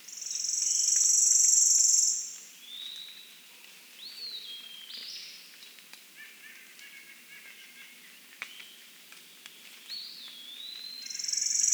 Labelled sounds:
Worm-eating Warbler (Helmitheros vermivorum)
- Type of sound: song